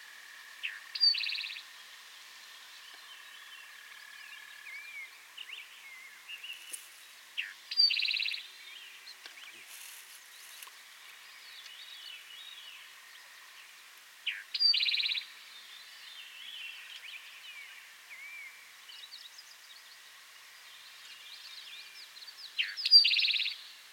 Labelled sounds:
Eastern Towhee (Pipilo erythrophthalmus)